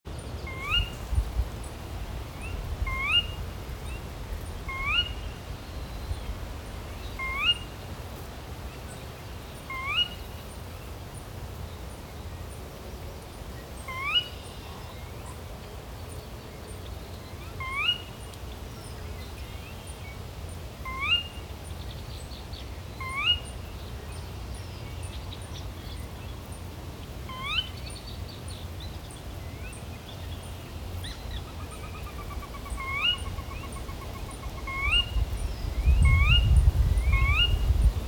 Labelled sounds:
Sora (Porzana carolina)
- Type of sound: song
- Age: adult
- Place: Burbank, Walla Walla County, Washington, United States
- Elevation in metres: 110
- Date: 2023-04-30 09:37
- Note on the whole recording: The bird was calling from dense reeds at the very edge of a wetlands area. Recorded with Voice Record Pro on iPhoneSE and normalized to -3dB. Beginning and end trimmed to remove noises by the recordist but otherwise no modifications